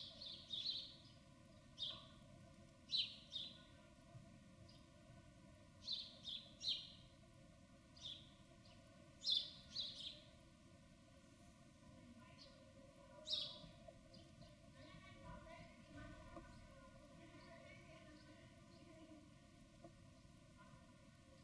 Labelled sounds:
House Sparrow (Passer domesticus)